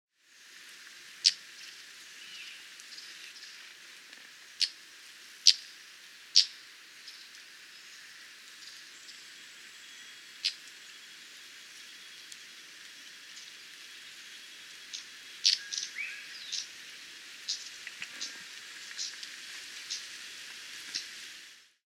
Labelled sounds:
Red-tailed Comet (Sappho sparganurus)
- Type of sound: call
- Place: Calilegua NP, Jujuy, Argentina
- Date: 2013-10-20 12:00